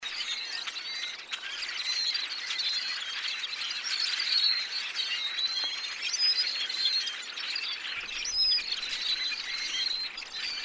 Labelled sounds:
Rusty Blackbird (Euphagus carolinus)
- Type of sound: call, song
- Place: Whitemarsh (near Fort Washington), Montgomery County, Pennsylvania, United States
- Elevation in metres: 50
- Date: 2020-04-12 06:23
- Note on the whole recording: approx 50 birds in a tree